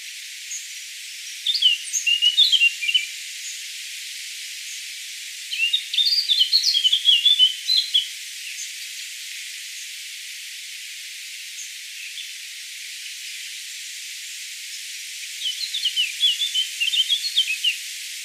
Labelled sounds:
Eurasian Blackcap (Sylvia atricapilla)
- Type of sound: song